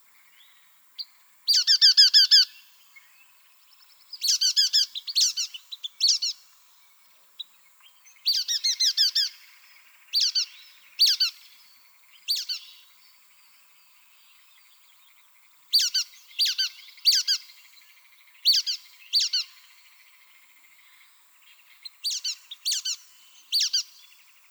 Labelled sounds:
Brown-headed Nuthatch (Sitta pusilla)